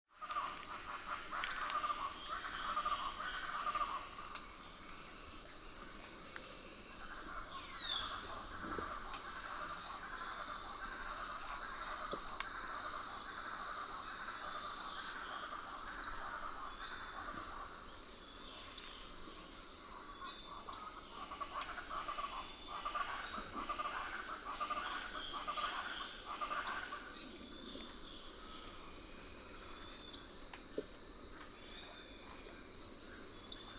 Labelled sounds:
Pale-tailed Barbthroat (Threnetes leucurus)
- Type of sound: song
- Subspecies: cervinicauda
- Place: El Para, east of Archidona, Napo, Ecuador
- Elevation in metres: 750
- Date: 2011-01-24 9:40
- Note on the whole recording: Singing from low perch